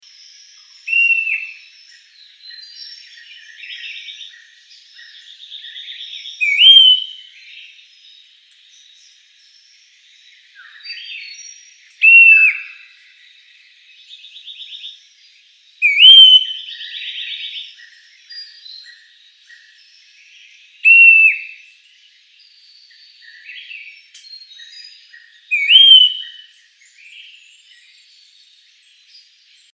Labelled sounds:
Streaked Wren-Babbler (Gypsophila brevicaudata)
- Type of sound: song
- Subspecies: brevicaudata
- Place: Doi Chiang Dao, near temple, Thailand
- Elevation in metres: 550
- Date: 2012-03-28